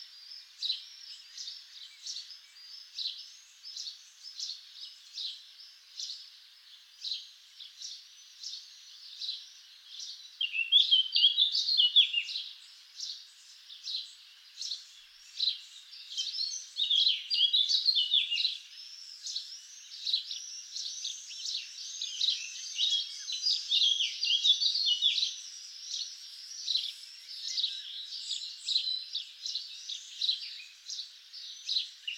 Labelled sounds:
Eurasian Blackcap (Sylvia atricapilla)
- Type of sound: song